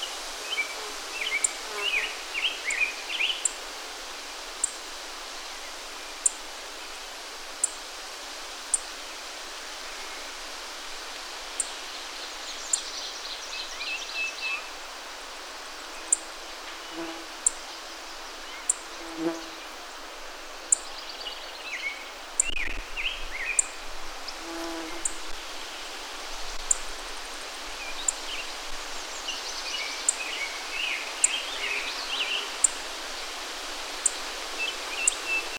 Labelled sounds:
Rose-breasted Grosbeak (Pheucticus ludovicianus)
- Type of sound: Recorded on a Marantz PMD661 recorder using a Sennheiser ME66 microphone. playback-used:no